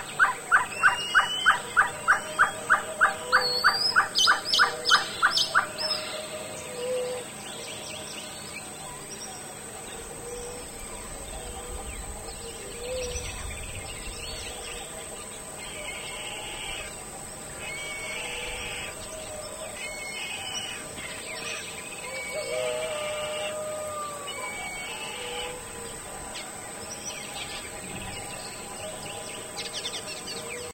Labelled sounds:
Russet-throated Puffbird (Hypnelus ruficollis)
- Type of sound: song